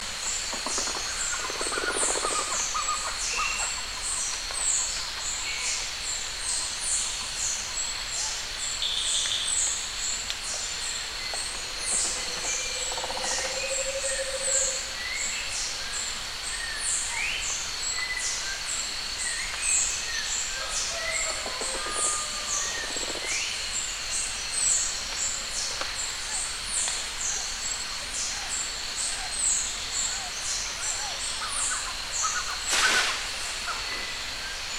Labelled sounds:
Band-tailed Guan (Penelope argyrotis)
- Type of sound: call, wing whirring
- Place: Obra la Toma, Tachira 1100 -, Venezuela
- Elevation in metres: 1250
- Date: 2000-08-03 06:00